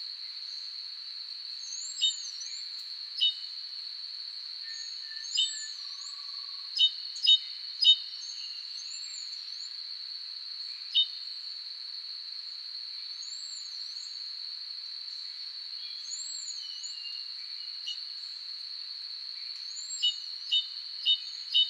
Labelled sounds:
Azure-rumped Tanager (Poecilostreptus cabanisi)